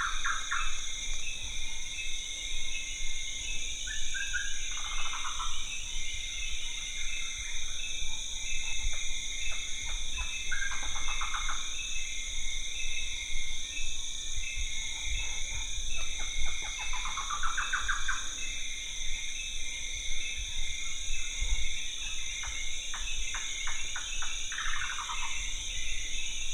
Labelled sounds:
Western Nicator (Nicator chloris)
- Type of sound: call